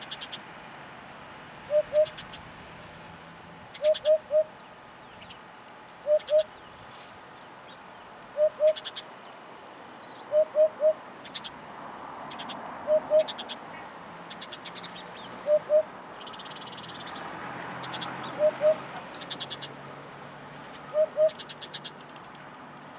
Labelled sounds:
Eurasian Hoopoe (Upupa epops)
- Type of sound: song
- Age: adult
- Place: Dahab, South Sinai Governorate, resorts and village W of lagoon, Egypt
- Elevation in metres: 10
- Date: 2024-03-02 10:28